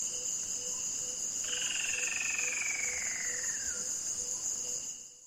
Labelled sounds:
Woodland Kingfisher (Halcyon senegalensis)
- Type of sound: call, song
- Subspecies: fuscopileus
- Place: Parc National du Banco, Ivory Coast
- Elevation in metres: 20
- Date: 2022-01-21 17:00